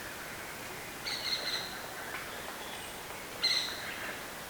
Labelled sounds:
Olive Woodpecker (Dendropicos griseocephalus)
- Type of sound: call
- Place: Suni camp, Chita Forest, southern Udzungwa Scarp, Tanzania
- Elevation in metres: 1502
- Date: 2019-07-14 07:14